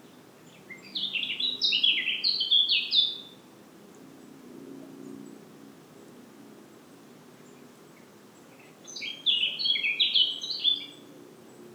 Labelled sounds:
Eurasian Blackcap (Sylvia atricapilla)
- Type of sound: song